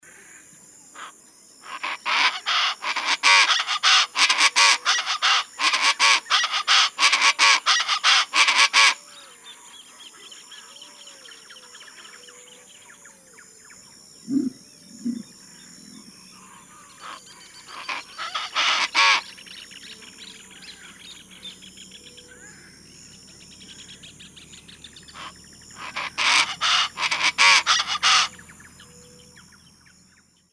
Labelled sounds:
Chaco Chachalaca (Ortalis canicollis)
- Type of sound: duet, song
- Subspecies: pantanalensis
- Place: Pousada Araras, Pantanal, MT, Brazil
- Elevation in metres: 120
- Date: 2003-12-04 07:09
- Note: Araras Eco Lodge. Seasonally flooded cerrado converted to pasture and gallery forest. Two birds in a tree